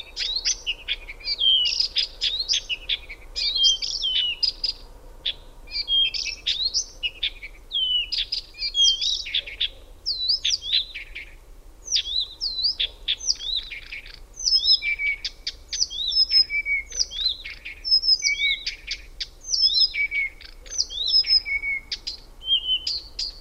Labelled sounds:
Blyth's Reed Warbler (Acrocephalus dumetorum)